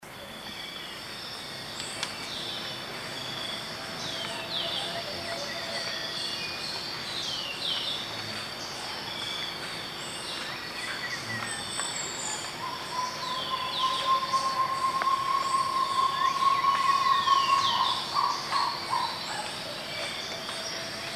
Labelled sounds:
Golden-faced Tyrannulet (Zimmerius chrysops)
- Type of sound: dawn song
- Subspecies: chrysops
- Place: Napo: Napo Galeras, Ecuador
- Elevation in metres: 1175
- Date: 2005-03-31 06:23